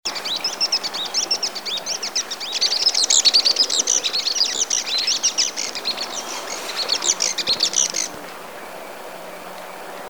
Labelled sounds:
Mountain Swiftlet (Aerodramus hirundinaceus)
- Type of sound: call
- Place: Yalimo Regency, Indonesia
- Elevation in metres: 2314
- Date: 2019-08-18 09:48